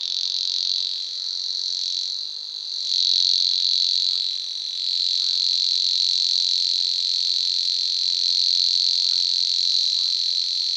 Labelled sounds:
Savi's Warbler (Locustella luscinioides)
- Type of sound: song
- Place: Gif-sur-Yvette, Essonne, Île-de-France, France
- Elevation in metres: 70
- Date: 2020-05-30 04:00